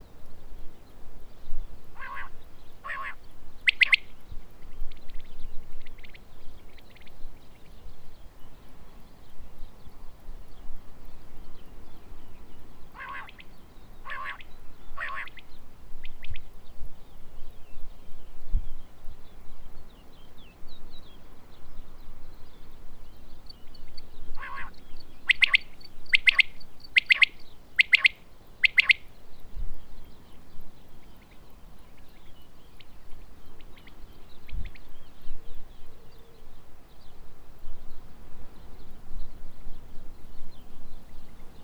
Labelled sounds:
Common Quail (Coturnix coturnix)
- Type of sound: song
- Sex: male
- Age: adult
- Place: Aeroporto Norte, Portugal
- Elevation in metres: 50
- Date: 2023-07-16 19:10